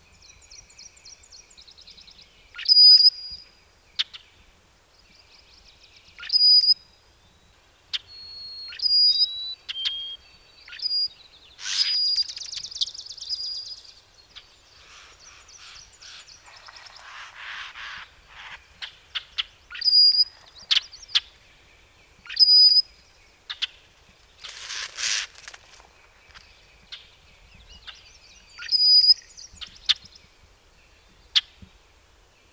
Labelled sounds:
Rusty Blackbird (Euphagus carolinus)
- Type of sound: call